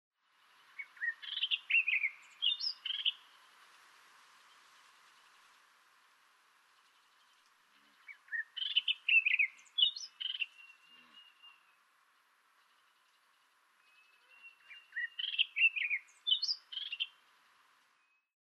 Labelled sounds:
White-throated Robin-Chat (Cossypha humeralis)
- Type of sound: song
- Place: Mkhuze Game Reserve, Kwazulu-Natal, South Africa
- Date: 2014-11-04 16:00